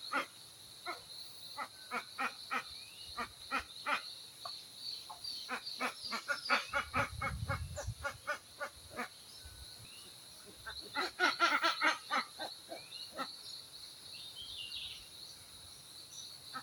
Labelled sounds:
Boat-billed Heron (Cochlearius cochlearius)
- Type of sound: song